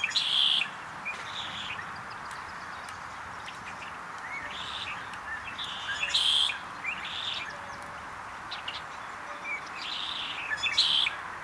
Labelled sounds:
Red-winged Blackbird (Agelaius phoeniceus)
- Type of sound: call